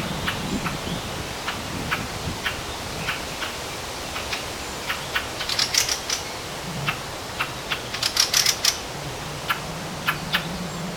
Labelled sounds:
Fieldfare (Turdus pilaris)
- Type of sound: alarm call